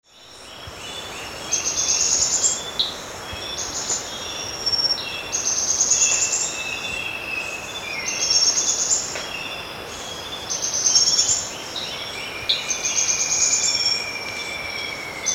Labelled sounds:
Plain Xenops (Xenops minutus)
- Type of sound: song
- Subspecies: littoralis
- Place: Pichincha: Río Guaycuyacu, Ecuador
- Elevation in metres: 750
- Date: 2002-07-24